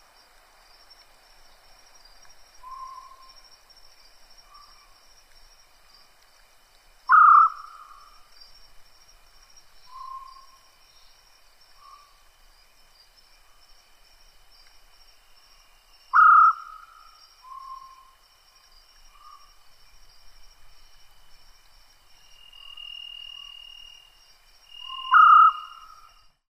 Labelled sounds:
Arabian Scops Owl (Otus pamelae)